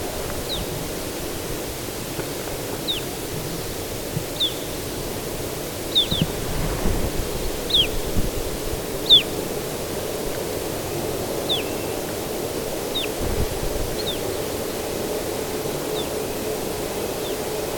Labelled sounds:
Evening Grosbeak (Hesperiphona vespertina)
- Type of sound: flight call
- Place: Enterprise Road, stop 5, near Lac la Hache, Cariboo, British Columbia, Canada
- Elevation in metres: 900
- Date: 2019-04-01 10:15
- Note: Recorded in an area with extensive Douglas-fir that has been partially logged. The trees were loaded with cones. Equipment: Sony PCM-M10 and a Sennheiser ME62 equipped with a Telinga 22 inch parabola. Edits: trimmed and normalized to -3 dB